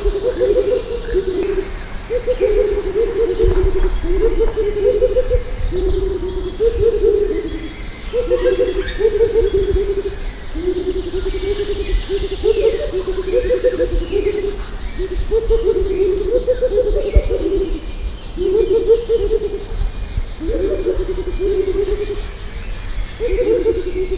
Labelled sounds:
Rufous Motmot (Baryphthengus martii)
- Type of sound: song